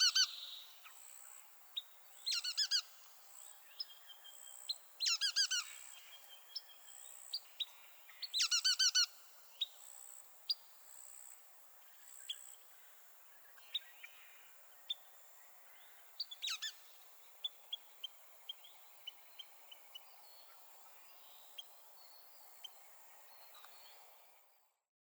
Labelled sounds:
Brown-headed Nuthatch (Sitta pusilla)